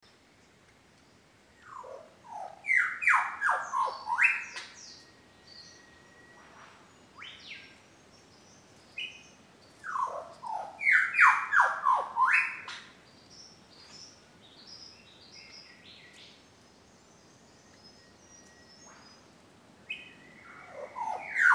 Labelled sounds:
Albert's Lyrebird (Menura alberti)
- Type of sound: song
- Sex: male
- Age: adult
- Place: Upper Horseshoe Creek, Kyogle Council, New South Wales, Australia
- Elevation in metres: 1100
- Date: 2020-08-31 07:00